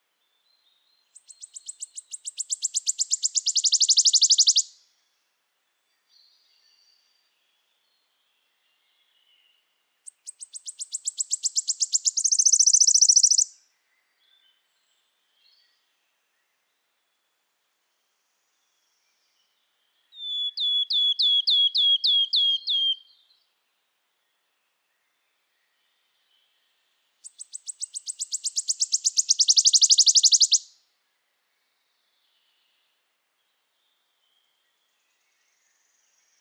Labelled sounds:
Wood Warbler (Phylloscopus sibilatrix)
- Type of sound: song